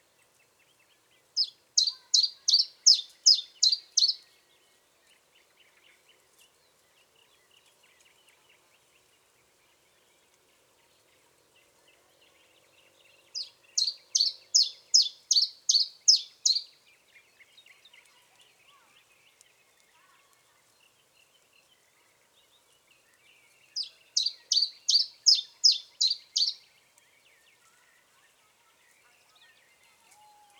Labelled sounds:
Common Chiffchaff (Phylloscopus collybita)
- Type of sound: song